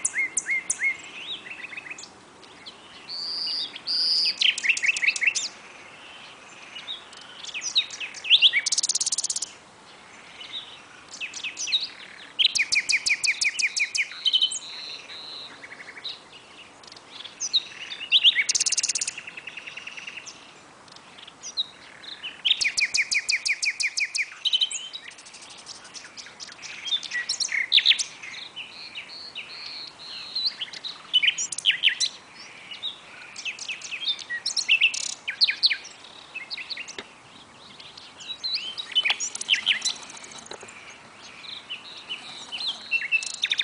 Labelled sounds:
Common Nightingale (Luscinia megarhynchos)
- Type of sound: song